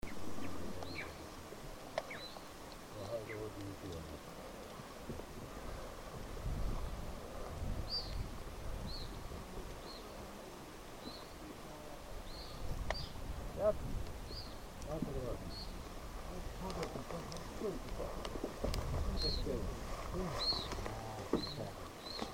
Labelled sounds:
Pacific Swift (Apus pacificus)
- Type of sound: call
- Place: Gorkhi Terelj National Park, Erdene, Tov, Mongolia
- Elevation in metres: 1600
- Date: 2018-06-08 06:30
- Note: Flight calls near sandstone cliffs